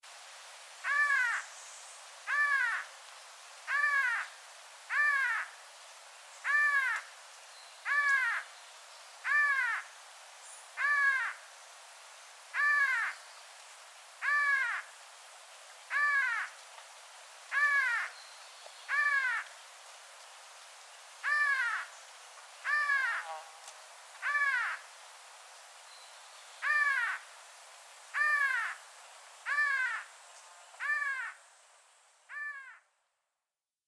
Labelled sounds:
Variable Antshrike (Thamnophilus caerulescens)
- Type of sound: call
- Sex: female
- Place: Parque Estadual Intervales, SP, Brazil
- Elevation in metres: 800
- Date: 2016-09-10 10:45